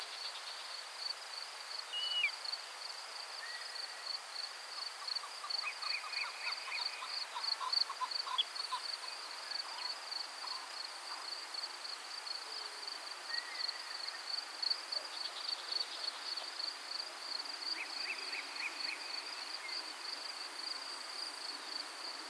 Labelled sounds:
Ferruginous Hawk (Buteo regalis)
- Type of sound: call
- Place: Big Butter Creek Lane, Morrow County, Oregon, United States
- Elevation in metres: 440
- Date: 2022-06-15 14:16